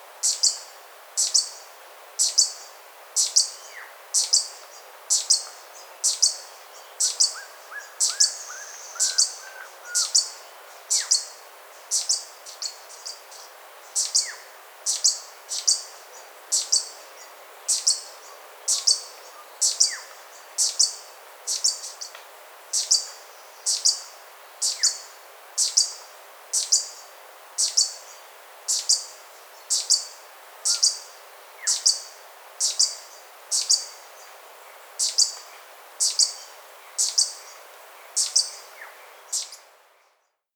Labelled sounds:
Lesser Violetear (Colibri cyanotus)
- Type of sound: song